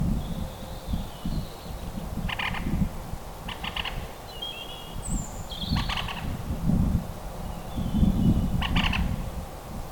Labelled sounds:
Common Moorhen (Gallinula chloropus)
- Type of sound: nocturnal flight call
- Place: Great Britain (near Highbridge), Somerset, England, United Kingdom
- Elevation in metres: 10
- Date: 2020-04-22 04:00
- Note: No modification, clear night with a NE breeze, sounds familiar but I'm not sure